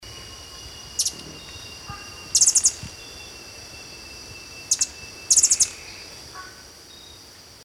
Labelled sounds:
Ecuadorian Piedtail (Phlogophilus hemileucurus)
- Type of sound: call
- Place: Napo: Napo Galeras, Ecuador
- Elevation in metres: 1175
- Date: 2005-04-02 07:00
- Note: Bird hanging in mist net. Humid primary forest